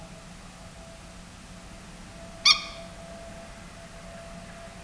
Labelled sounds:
Common Moorhen (Gallinula chloropus)
- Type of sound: call, flight call, nocturnal flight call
- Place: Rochefort, Charente-Maritime, Nouvelle-Aquitaine, France
- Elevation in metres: 10
- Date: 2024-02-14 04:00